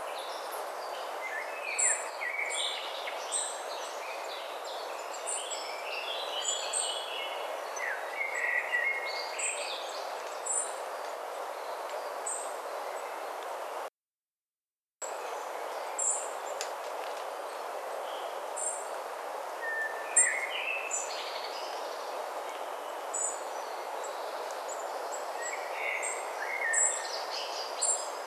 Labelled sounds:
Eurasian Treecreeper (Certhia familiaris)